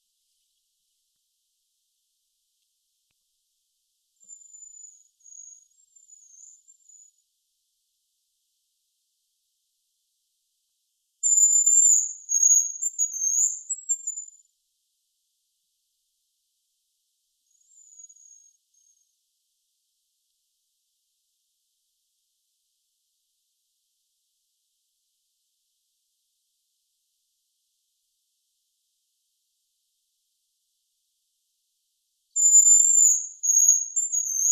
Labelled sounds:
Hazel Grouse (Tetrastes bonasia)
- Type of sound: song